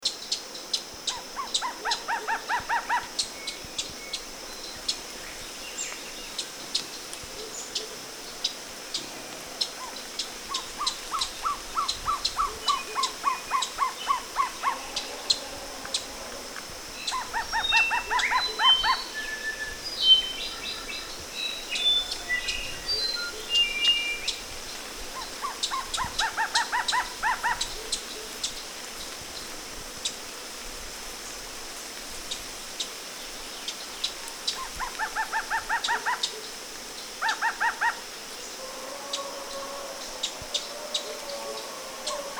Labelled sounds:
Gartered Trogon (Trogon caligatus)
- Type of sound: song
- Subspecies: sallaei
- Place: Reserva de la Biosfera Selva el Ocote, Chiapas, Mexico
- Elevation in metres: 950
- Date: 2015-03-22 09:18